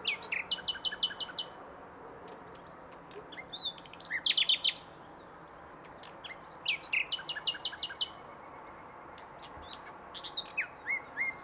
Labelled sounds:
Common Nightingale (Luscinia megarhynchos)
- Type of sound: song